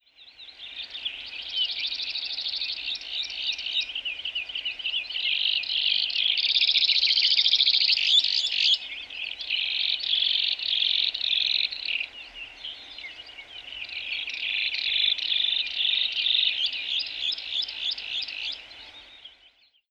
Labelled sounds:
Broad-billed Sandpiper (Calidris falcinellus)
- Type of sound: song
- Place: Övre Soppero, Kiruna Municipality, Norrbottens län, Sweden
- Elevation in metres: 380
- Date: 2021-06-02 03:00